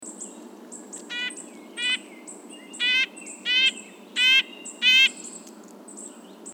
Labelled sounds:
Red-breasted Nuthatch (Sitta canadensis)
- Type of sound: call
- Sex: male
- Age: adult
- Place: Beaver Brook Great Meadow, Hollis, Hillsborough County, New Hampshire, United States
- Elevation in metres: 60
- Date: 2019-08-02 08:30